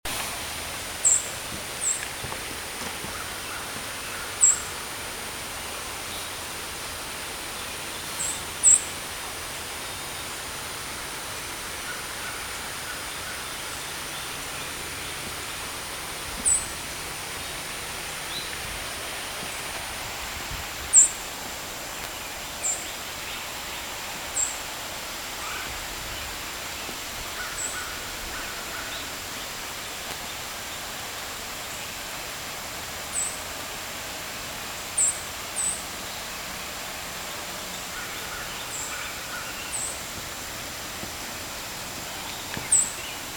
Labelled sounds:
White-throated Sparrow (Zonotrichia albicollis)
- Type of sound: flight call
- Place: Big Creek Trail - Forsyth, Georgia, United States
- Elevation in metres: 300
- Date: 2011-04-21